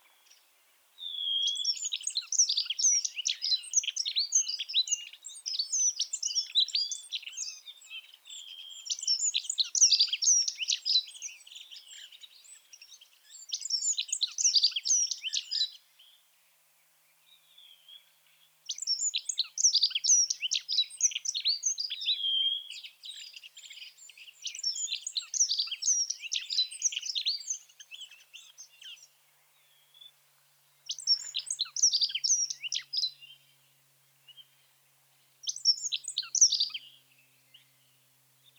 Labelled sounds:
Dunnock (Prunella modularis)
- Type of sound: song